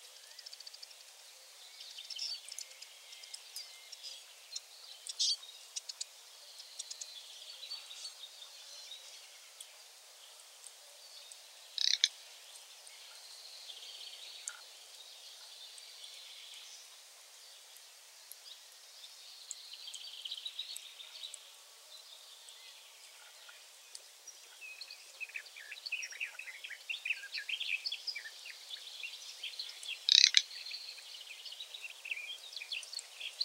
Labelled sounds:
Garganey (Spatula querquedula)
- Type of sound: call